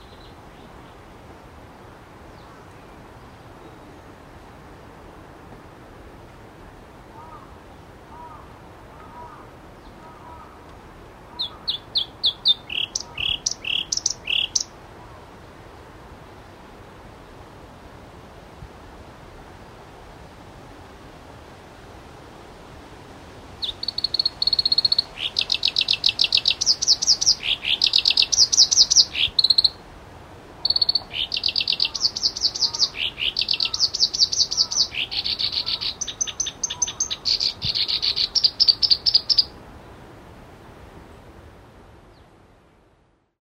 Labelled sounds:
Black-browed Reed Warbler (Acrocephalus bistrigiceps)
- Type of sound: song